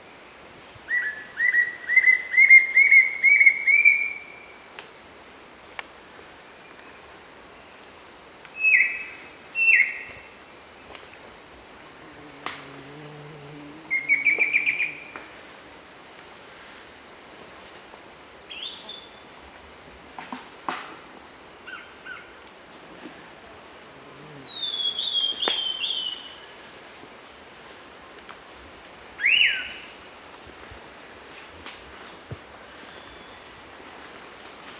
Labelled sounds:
Lawrence's Thrush (Turdus lawrencii)
- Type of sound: song